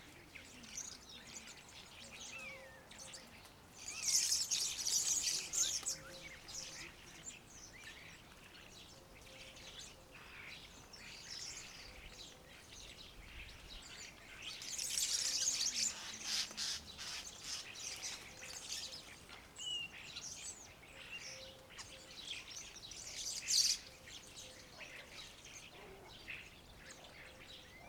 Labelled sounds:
Common Starling (Sturnus vulgaris)
- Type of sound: call